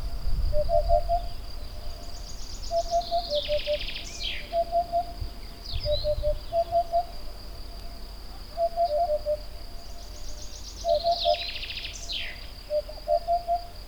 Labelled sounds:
Eurasian Hoopoe (Upupa epops)
- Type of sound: song